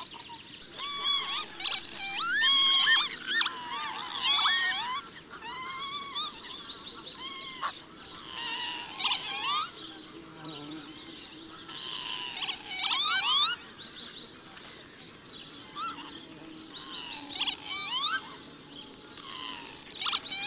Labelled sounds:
Northern Lapwing (Vanellus vanellus)
- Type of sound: song